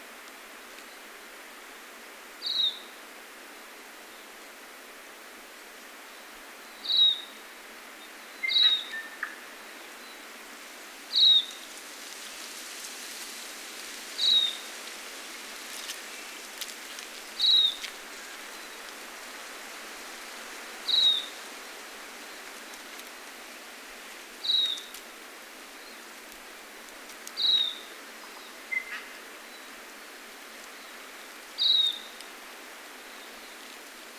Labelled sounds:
Silvereye (Zosterops lateralis)
- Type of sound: call